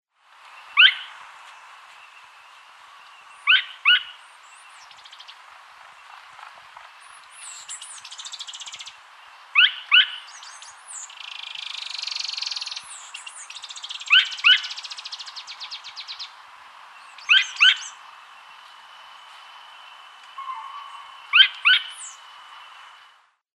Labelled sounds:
Blackish Tapaculo (Scytalopus latrans)
- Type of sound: call
- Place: Matamula area, Tachira 1600 -, Venezuela
- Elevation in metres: 1800
- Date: 1996-12-27 06:00